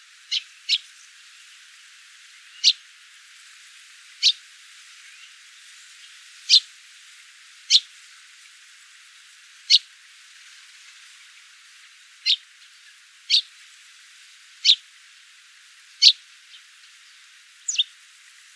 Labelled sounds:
Eurasian Tree Sparrow (Passer montanus)
- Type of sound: call
- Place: Tadten, Neusiedl am See, Burgenland, Austria
- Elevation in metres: 110
- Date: 2019-06-21 09:00